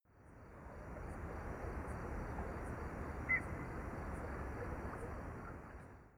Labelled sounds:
Little Bittern (Ixobrychus minutus)
- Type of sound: flight call
- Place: Achaia, Western Greece, Peloponnisos Dytiki Ellada ke Ionio, Greece
- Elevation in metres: 0
- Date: 2017-08-03 03:26